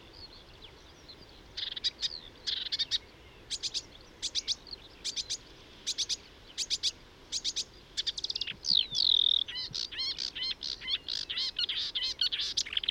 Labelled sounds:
Marsh Warbler (Acrocephalus palustris)
- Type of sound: song